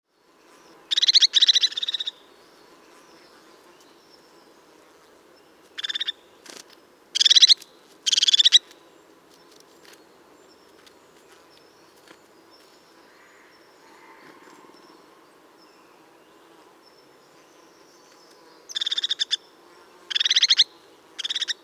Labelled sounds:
European Crested Tit (Lophophanes cristatus)
- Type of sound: call
- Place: Almö, Almnäs Hjo Västergötland, Sweden
- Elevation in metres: 190
- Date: 2013-07-26 07:12